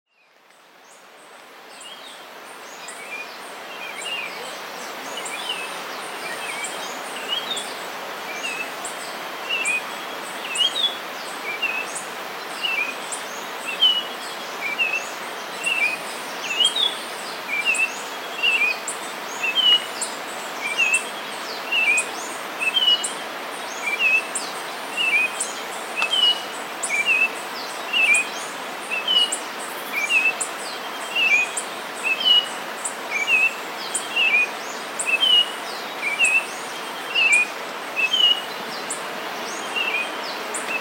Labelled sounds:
Buff-throated Saltator (Saltator maximus)
- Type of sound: song
- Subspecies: maximus
- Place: Parque Nacional Podocarpus, Bombuscaro, Zamora Chinchipe, Ecuador
- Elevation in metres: 1000
- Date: 2014-12-01 06:30